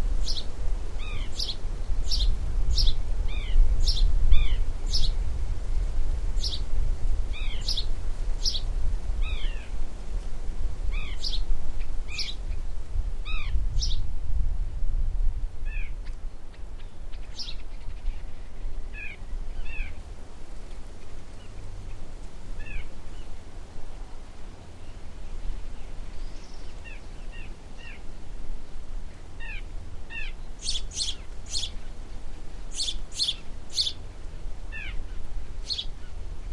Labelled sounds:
White-breasted Nuthatch (Sitta carolinensis)
- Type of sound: call